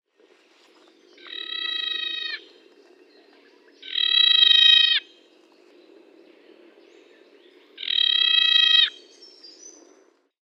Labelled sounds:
Screaming Tree Frog (Litoria quiritatus)
- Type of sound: advertisement call
- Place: Burralow Creek Campground, Blue Mountains, Australia
- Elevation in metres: 320
- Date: 2017-10-15 16:30